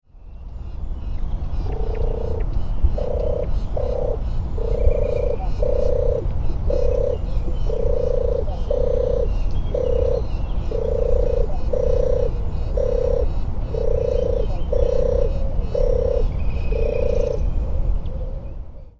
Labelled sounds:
European Turtle Dove (Streptopelia turtur)
- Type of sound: song
- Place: Enseada de Espiñeiro, Arousa, Pontevedra, Galicia, Spain
- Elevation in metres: 0
- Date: 2022-07-16 12:00
- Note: Perching on a lamppost